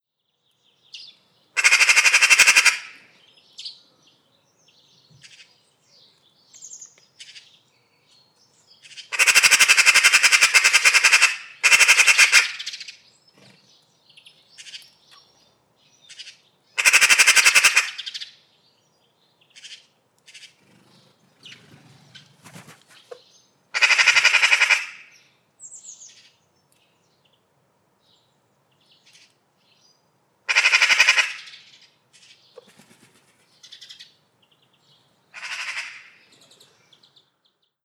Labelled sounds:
Eurasian Magpie (Pica pica)
- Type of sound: call
- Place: Umeå stad, Västerbottens län, Sweden
- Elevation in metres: 10
- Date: 2021-10-31 11:00